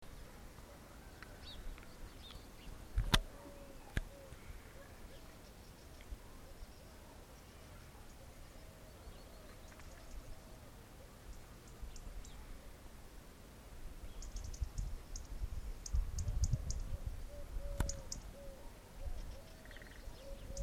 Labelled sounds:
European Robin (Erithacus rubecula)
- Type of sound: call
- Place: São João das Lampas, Sintra, Lisboa, Portugal
- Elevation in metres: 70
- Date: 2018-09-29 08:30